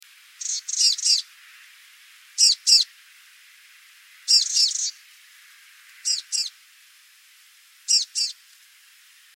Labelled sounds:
Orange-breasted Sunbird (Anthobaphes violacea)
- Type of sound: Call
- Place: Sir Lowry's Pass, South Africa
- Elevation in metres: 420
- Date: 2010-07-24 15:26